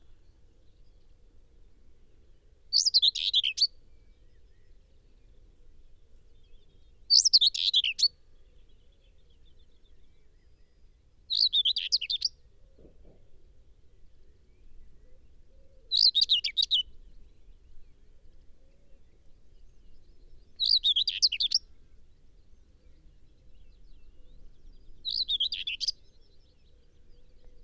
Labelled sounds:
Common Whitethroat (Curruca communis)
- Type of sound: song
- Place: Ryedale District (near West Lutton), North Yorkshire, England, United Kingdom
- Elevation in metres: 90
- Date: 2015-05-19 06:08